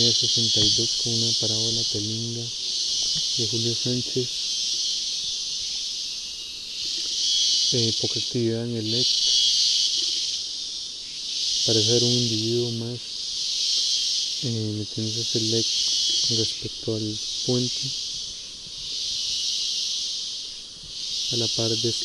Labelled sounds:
Long-billed Hermit (Phaethornis longirostris)
- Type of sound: song